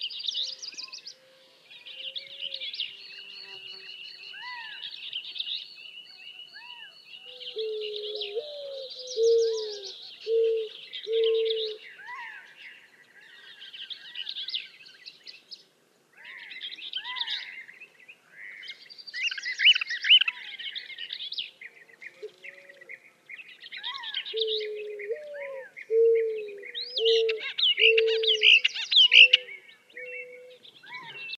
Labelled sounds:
Mourning Dove (Zenaida macroura)
- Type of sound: song